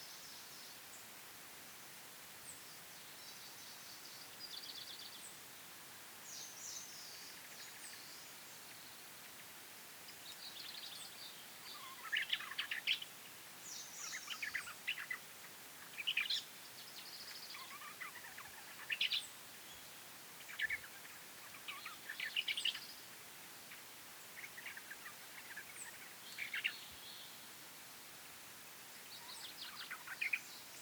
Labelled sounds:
Manchurian Bush Warbler (Horornis canturians)
- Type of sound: subsong